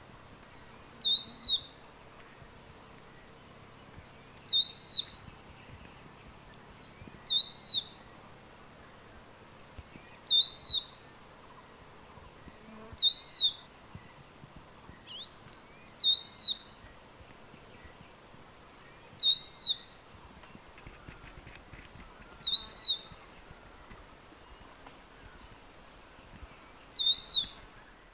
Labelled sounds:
Blue-winged Minla (Actinodura cyanouroptera)
- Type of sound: song
- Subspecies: wingatei
- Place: Chinese Cemetery, Doi Angkhang, Thailand
- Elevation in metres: 1600
- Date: 2014-03-01 08:30
- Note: One high in treetops, in open, mixed broadleaf and pine forest along Arunothai Road at 1750m